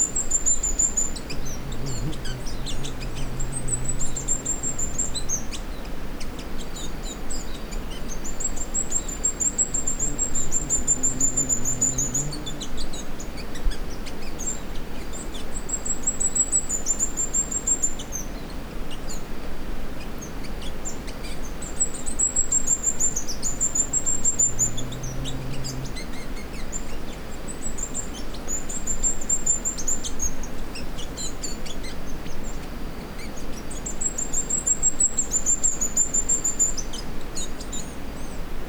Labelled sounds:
Indigo Flowerpiercer (Diglossa indigotica)
- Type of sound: song
- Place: Jijon y Caamaño (Cab. en Rio Blanco) (near Florida), Mira, Carchi, Ecuador
- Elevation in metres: 1000
- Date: 2023-12-26 06:58